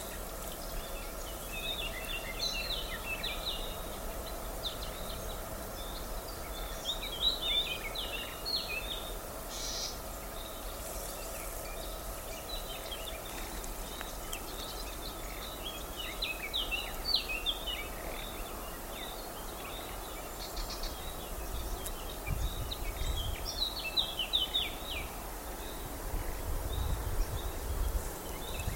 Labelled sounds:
Common Nightingale (Luscinia megarhynchos)